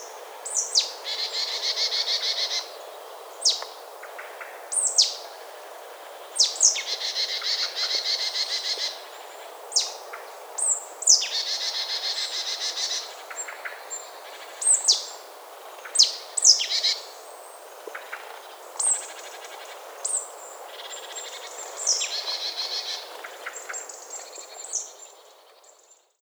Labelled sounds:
Marsh Tit (Poecile palustris)
- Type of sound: alarm call